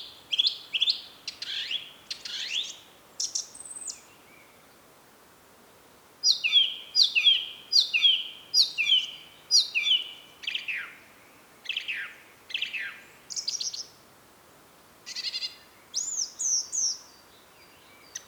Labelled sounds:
Song Thrush (Turdus philomelos)
- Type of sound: song